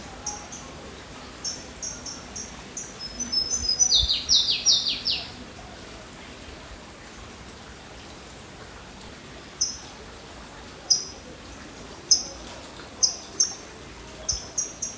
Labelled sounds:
Flavescent Warbler (Myiothlypis flaveola)
- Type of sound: call, song
- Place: Rio Cabelo, João Pessoa, Paraíba, Brazil
- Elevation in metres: 30
- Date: 2017-10-08 07:29
- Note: The small height of the forest floor, on the banks of the river